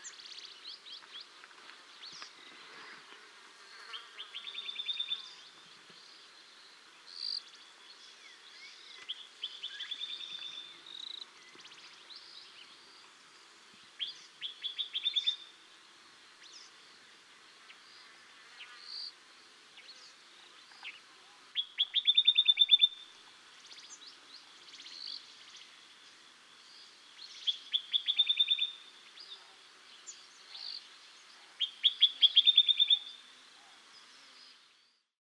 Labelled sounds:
African Yellow Warbler (Iduna natalensis)
- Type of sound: song